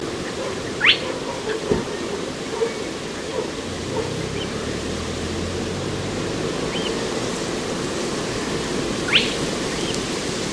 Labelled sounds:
Spotted Crake (Porzana porzana)
- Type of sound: call
- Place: 't Eibernest - Texel (De Cocksdorp) Vakantiehuisjes en bungalows (near De Cocksdorp), Texel, Noord-Holland, Netherlands
- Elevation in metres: 0
- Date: 2018-05-12 21:00